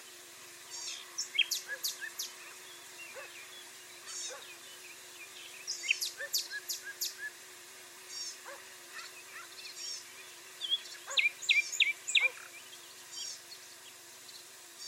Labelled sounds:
Common Nightingale (Luscinia megarhynchos)
- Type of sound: song
- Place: Sítio de Cabanas, São Vicente, Braga, Braga, Portugal
- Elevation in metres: 150
- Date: 2021-06-23 09:46